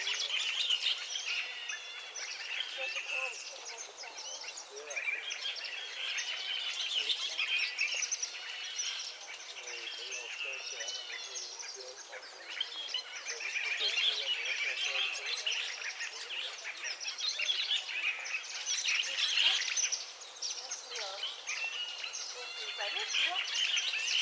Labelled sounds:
Reunion Bulbul (Hypsipetes borbonicus)